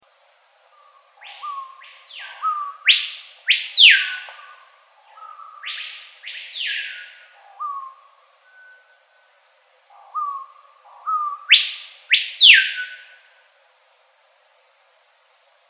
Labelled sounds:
Screaming Piha (Lipaugus vociferans)
- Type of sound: call, song
- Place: Reserva Natural da Vale - Linhares, Espirito Santo, Brazil
- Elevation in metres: 70
- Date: 2019-07-14 16:24